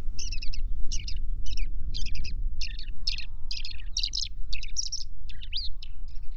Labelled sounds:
Asian Short-toed Lark (Alaudala cheleensis)
- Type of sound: flight call
- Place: Högönö-Taranaiin-Hüree, Rashaant, Bulgan, Mongolia
- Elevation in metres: 1300
- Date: 2023-06-01 15:34